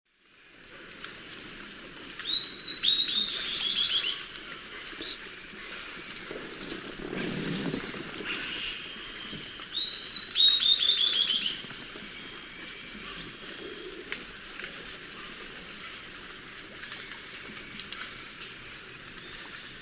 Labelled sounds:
Southern Beardless Tyrannulet (Camptostoma obsoletum)
- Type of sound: call
- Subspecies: olivaceum
- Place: Orellana: Laguna Añangu ('Napo Wildlife Center'), s-bank Río Napo, Ecuador
- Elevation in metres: 230